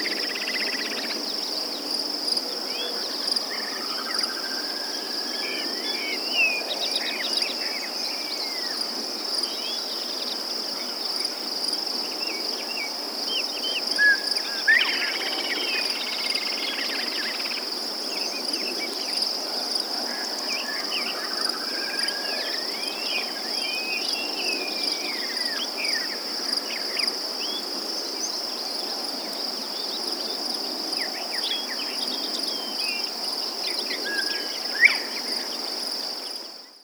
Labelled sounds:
Northern Bobwhite (Colinus virginianus)